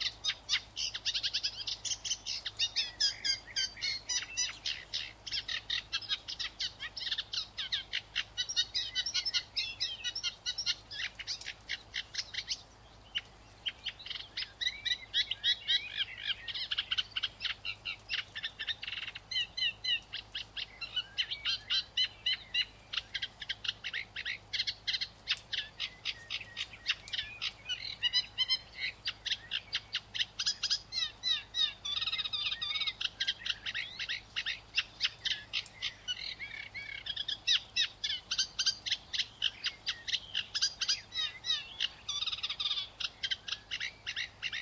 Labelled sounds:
Eurasian Reed Warbler (Acrocephalus scirpaceus)
- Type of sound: song